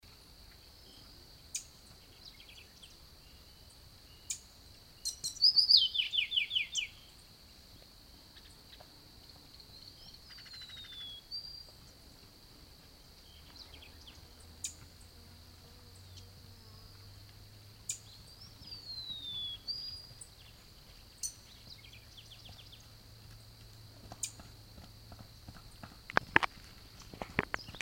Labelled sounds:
Prevost's Ground Sparrow (Melozone biarcuata)
- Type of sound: song
- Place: Reserva Guajiquiro, La Paz, Honduras
- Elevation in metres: 2100
- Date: 2015-12-15 07:00